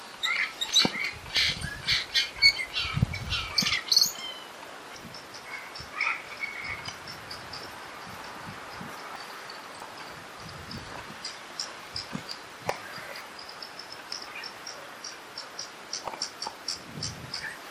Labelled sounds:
White-throated Hummingbird (Leucochloris albicollis)
- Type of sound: alarm call, flight call, song
- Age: adult
- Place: Urupema. Pousada Rio dos Touros, Santa Catarina, Brazil
- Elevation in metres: 1400
- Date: 2022-05-13 8:11